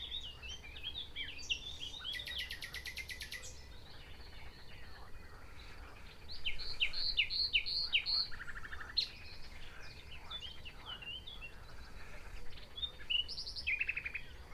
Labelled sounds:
Common Nightingale (Luscinia megarhynchos)
- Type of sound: song